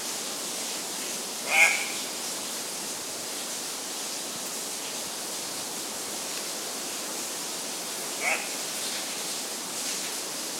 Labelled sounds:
Andean Cock-of-the-rock (Rupicola peruvianus)
- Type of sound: call